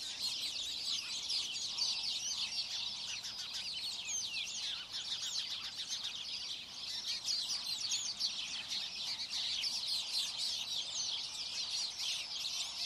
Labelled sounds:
Spanish Sparrow (Passer hispaniolensis)